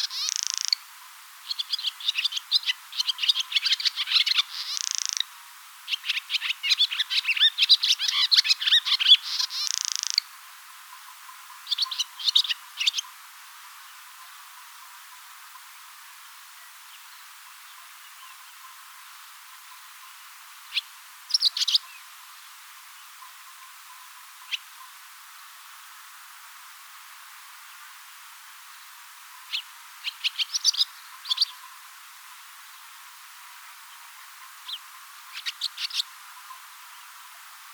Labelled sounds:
Barn Swallow (Hirundo rustica)
- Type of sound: song